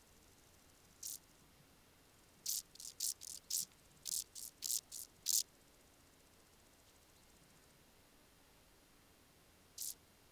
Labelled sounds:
Field Grasshopper (Chorthippus brunneus)